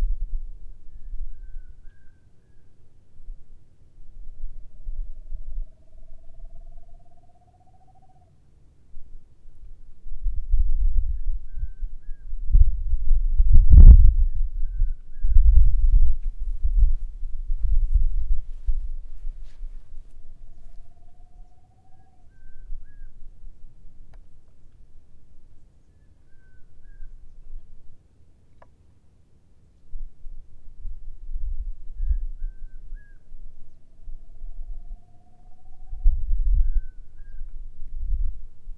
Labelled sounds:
Undulated Antpitta (Grallaria squamigera)